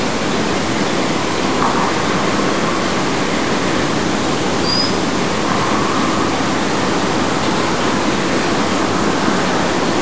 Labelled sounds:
Common Sandpiper (Actitis hypoleucos)
- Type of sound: call
- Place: Amersfoort, Amersfoort, Utrecht, Netherlands
- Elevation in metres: 10
- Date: 2017-07-06 03:25
- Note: Night recording in garden. Not sure if this bird is flying over, or local